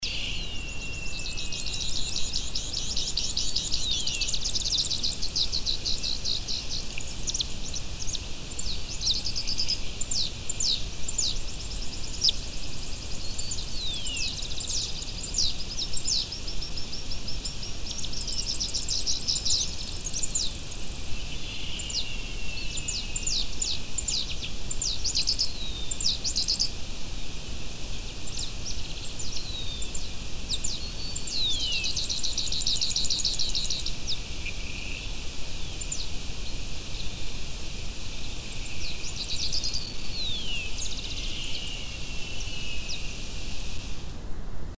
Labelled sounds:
Grassland Yellow Finch (Sicalis luteola)
- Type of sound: song
- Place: Finca El Emporio (represa), Villa de Leyva, Boyaca, Colombia
- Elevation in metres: 2150
- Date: 2000-05-20 06:00
- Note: Flight displays